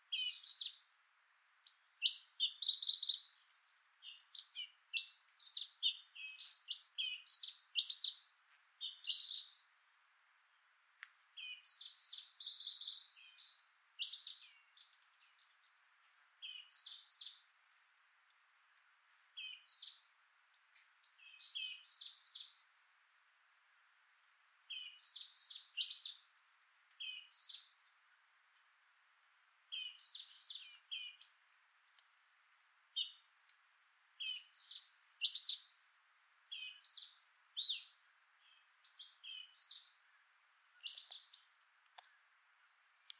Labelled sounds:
Orange-bellied Euphonia (Euphonia xanthogaster)
- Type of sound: song